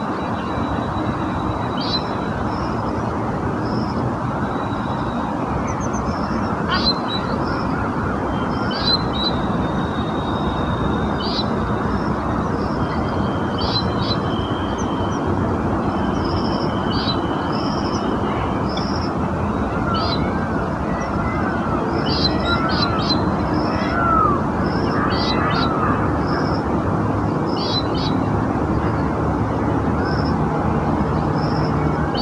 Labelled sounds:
Bronze-winged Jacana (Metopidius indicus)